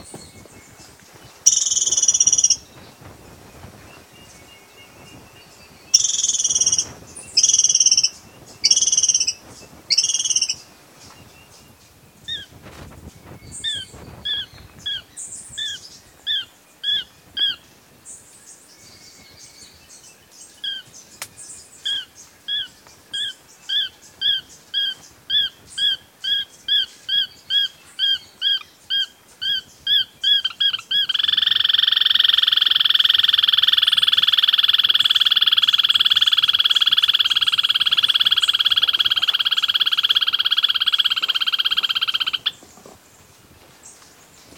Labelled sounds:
Brown-rumped Tapaculo (Scytalopus latebricola)
- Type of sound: song
- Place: Santa Marta, Magdalena, Colombia
- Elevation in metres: 2600
- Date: 2021-11-27 07:00